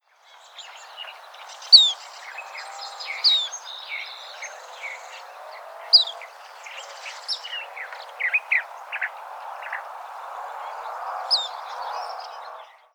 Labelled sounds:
Black Phoebe (Sayornis nigricans)
- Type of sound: call
- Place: Oso Flaco Lake, Nipomo, California, United States
- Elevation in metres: 0
- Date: 2013-04-14 9:02
- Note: first 2 calls with bird perched, 3rd and 4th in flight